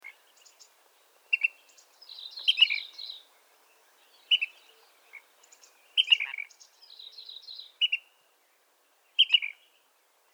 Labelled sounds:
Ash-throated Flycatcher (Myiarchus cinerascens)
- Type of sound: dawn song
- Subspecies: cinerascens
- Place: Upper Eagle Creek, Greenlee County, Arizona, United States
- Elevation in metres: 1600
- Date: 2020-05-27 04:55